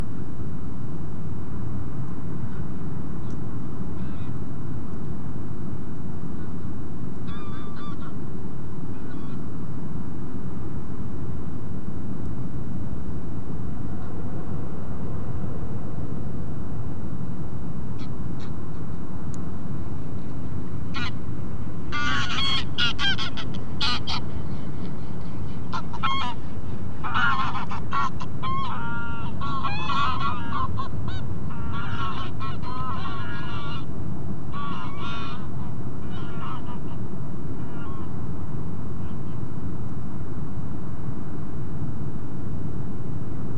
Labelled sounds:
Greylag Goose (Anser anser)
- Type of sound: nocturnal flight call
- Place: Tory Island, County Donegal, County Donegal, Ireland
- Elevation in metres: 10
- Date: 2021-10-29 02:00